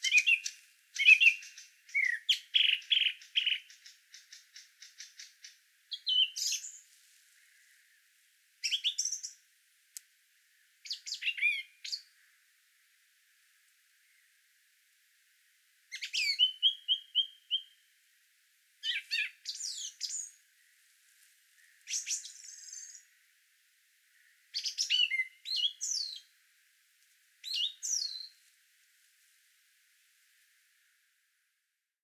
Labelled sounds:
Song Thrush (Turdus philomelos)
- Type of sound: song